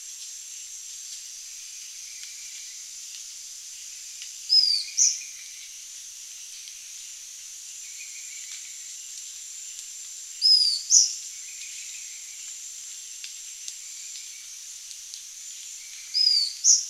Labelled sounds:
Ruddy-tailed Flycatcher (Terenotriccus erythrurus)
- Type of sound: song